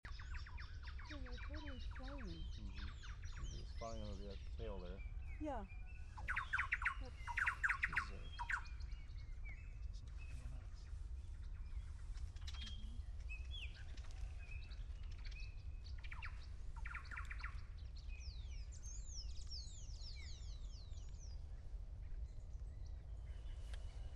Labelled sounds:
Thrush-like Wren (Campylorhynchus turdinus)
- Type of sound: song
- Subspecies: unicolor
- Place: Lomas de Arena, Santa Cruz, Bolivia
- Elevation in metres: 420
- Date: 2016-09-05 08:00
- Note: Pair calling from tops of roadside trees (same individuals as in XC350961)